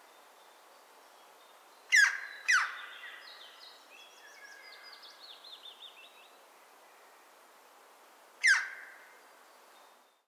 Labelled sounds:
European Green Woodpecker (Picus viridis)
- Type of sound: begging call